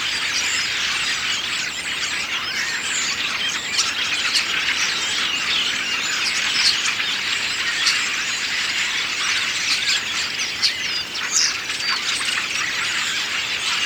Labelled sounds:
Fieldfare (Turdus pilaris)